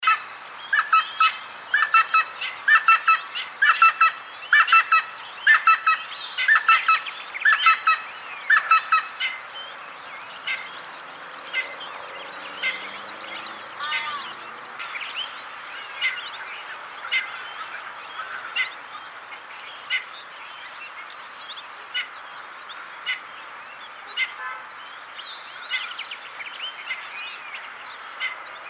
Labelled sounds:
Cape Spurfowl (Pternistis capensis)
- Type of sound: birds
- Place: Kirstenbosch Botanical Garden, Cape Town, Western Cape 130 call, song, South Africa
- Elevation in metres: 3
- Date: 2019-10-17 08:58